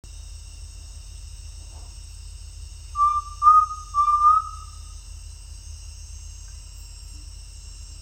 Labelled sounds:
Undulated Tinamou (Crypturellus undulatus)
- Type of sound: song
- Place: Centro de Investigación y Conservación de Río Los Amigos (CICRA), Peru
- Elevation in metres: 260
- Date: 2018-05-24 16:00